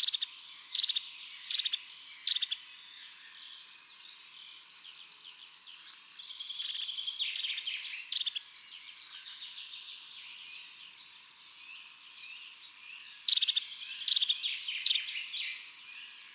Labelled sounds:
European Crested Tit (Lophophanes cristatus)
- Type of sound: song